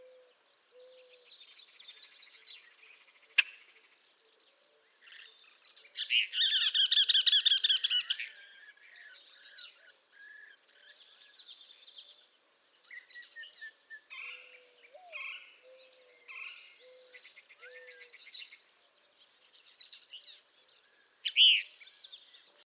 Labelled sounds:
Cassin's Kingbird (Tyrannus vociferans)
- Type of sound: call